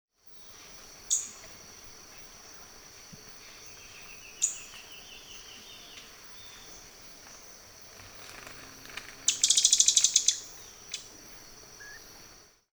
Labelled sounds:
Canada Warbler (Cardellina canadensis)
- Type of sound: call
- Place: Wildsumaco, 5km NW Guagua Sumaco, Napo, Ecuador
- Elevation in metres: 1450
- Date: 2011-02-09 8:00
- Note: In secondary forest